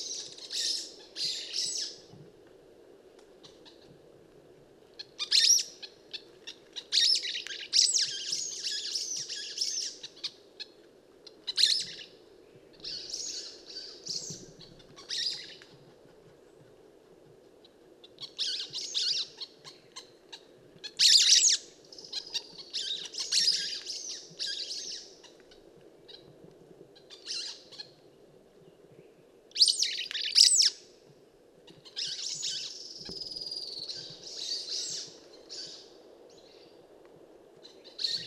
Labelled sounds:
Sulphur-bellied Flycatcher (Myiodynastes luteiventris)
- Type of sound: call